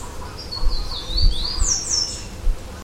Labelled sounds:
Golden-crowned Warbler (Basileuterus culicivorus)
- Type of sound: song
- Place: Águas da Prata, São Paulo, Brazil
- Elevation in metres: 1100
- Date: 2014-08-30 06:30